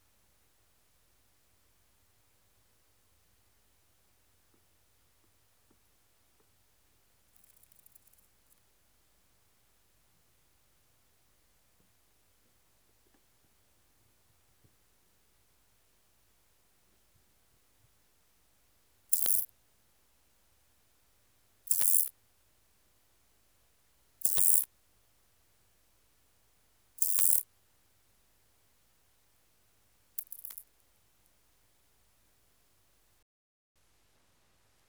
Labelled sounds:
Lesser Marsh Grasshopper (Chorthippus albomarginatus)
- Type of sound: calling song